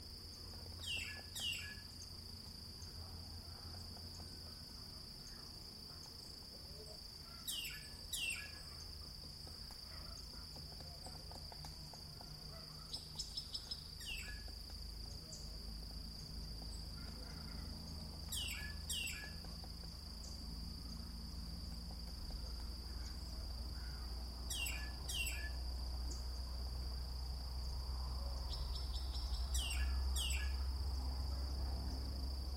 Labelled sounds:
Cuban Blackbird (Ptiloxena atroviolacea)
- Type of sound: call
- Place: E side of Palpite, north of Playa Larga, Zapata, Cuba
- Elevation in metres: 3
- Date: 2010-12-07 08:17
- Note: call from bird on ground